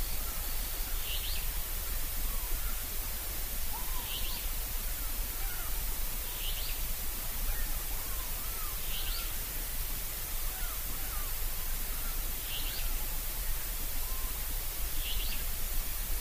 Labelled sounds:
Alder Flycatcher (Empidonax alnorum)
- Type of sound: song